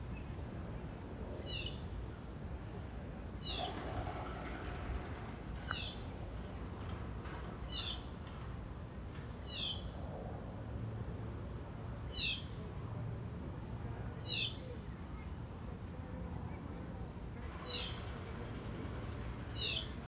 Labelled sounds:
Blue Jay (Cyanocitta cristata)
- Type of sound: call, song
- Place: New York, New York County, New York, United States
- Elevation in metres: 20
- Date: 2023-10-02 15:30